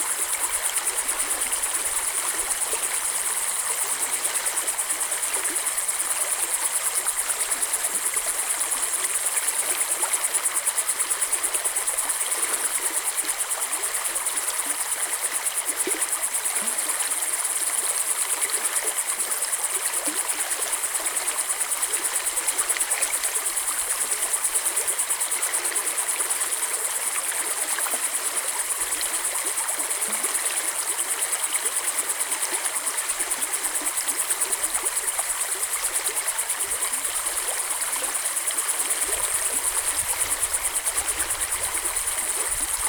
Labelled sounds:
Upland Green Bush-cricket (Tettigonia cantans)
- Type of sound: calling song